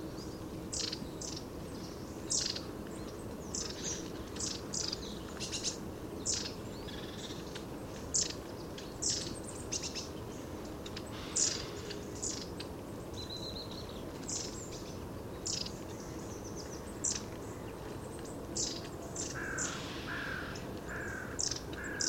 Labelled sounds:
Long-tailed Tit (Aegithalos caudatus)